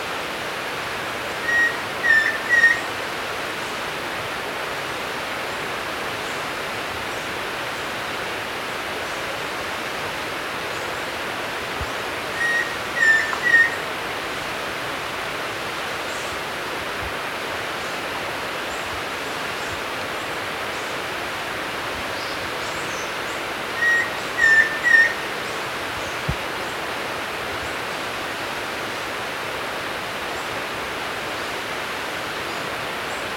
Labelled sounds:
White-bellied Antpitta (Grallaria hypoleuca)
- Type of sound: song